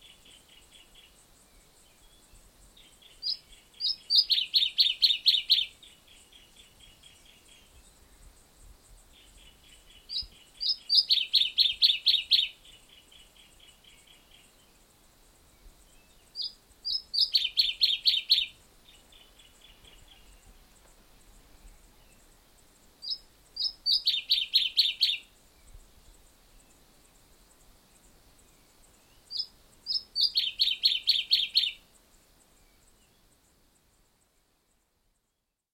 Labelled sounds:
Barratt's Warbler (Bradypterus barratti)